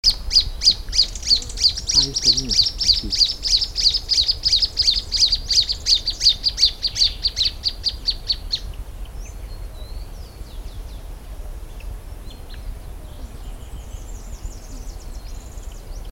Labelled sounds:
Little Thornbird (Phacellodomus sibilatrix)
- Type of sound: end of chatter
- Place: Santiago del Estero: Destacamento Aybal, PN Copo, Argentina
- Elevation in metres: 160
- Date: 2021-11-13 08:20
- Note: At active nest. JIAreta id